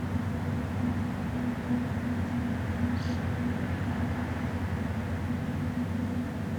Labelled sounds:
Ring Ouzel (Turdus torquatus)
- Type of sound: nocturnal flight call
- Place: Castelnau-le-Lez, Hérault, Occitanie, France
- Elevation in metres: 40
- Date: 2021-09-13 02:00
- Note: "dchirrr" buzzing call